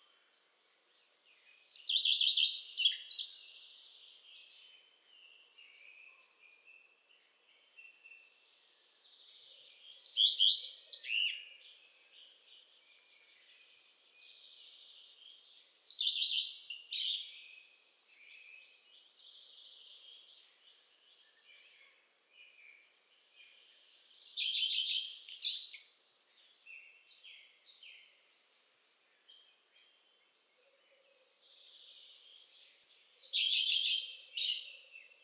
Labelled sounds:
Common Redstart (Phoenicurus phoenicurus)
- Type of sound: song